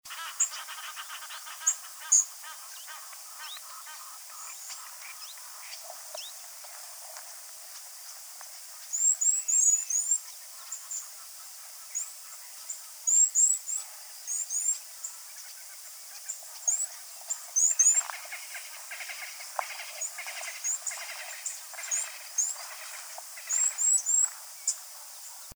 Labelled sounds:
Blue Waxbill (Uraeginthus angolensis)
- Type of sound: call, song
- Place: Ruaha National Park, Iringa, Tanzania
- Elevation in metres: 800
- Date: 2011-11-02 06:16